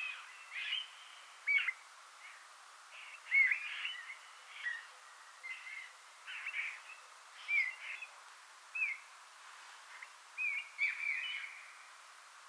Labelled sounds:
Eurasian Stone-curlew (Burhinus oedicnemus)
- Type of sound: call